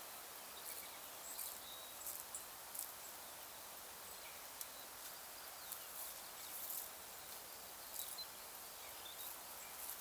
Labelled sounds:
Song Thrush (Turdus philomelos)